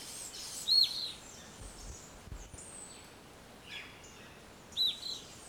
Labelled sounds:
Caribbean Elaenia (Elaenia martinica)
- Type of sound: call
- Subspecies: martinica
- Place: Saba, Netherlands
- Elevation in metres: 500
- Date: 2013-02-18 08:00
- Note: Possible m/f? courtship/ interaction? First individual flew in quickly but softly, perching low in shrub next to 2nd bird briefly- both half obscured by leaves, both calling simultaneously, then briefly relocating a few feet, then calling again. much wing fluttering, submissive, begging posturing from 2nd bird- both still somewhat obscured by leaves. Sandy Cruz trail- not far past BRTR locality- somewhat enclosed canopy, dense understory, somewhat moist. Interaction very brief. One of two (male?) calls loudly three times shortly afterward. No editing other than cut from longer file